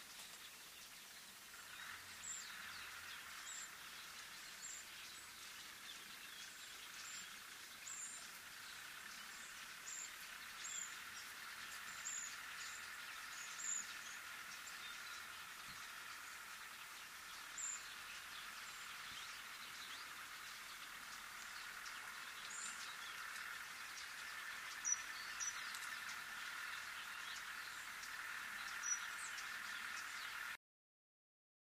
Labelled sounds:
Short-toed Treecreeper (Certhia brachydactyla)
- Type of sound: call